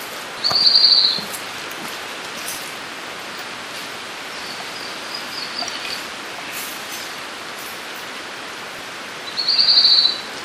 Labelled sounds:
White-lored Tyrannulet (Ornithion inerme)
- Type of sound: song
- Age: adult
- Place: Reserva Natural da Vale - Linhares, Espirito Santo, Brazil
- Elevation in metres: 70
- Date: 2019-10-18 14:49